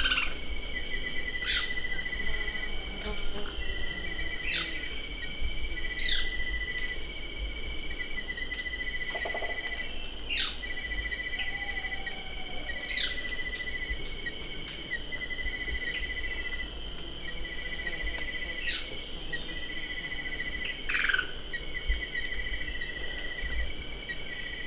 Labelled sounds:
Rusty-fronted Tody-Flycatcher (Poecilotriccus latirostris)